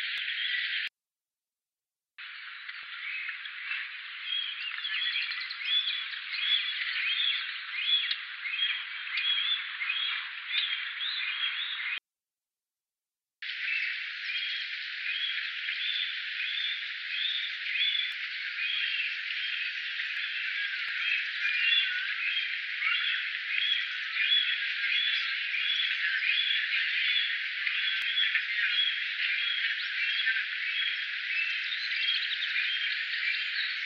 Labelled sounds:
Black Stork (Ciconia nigra)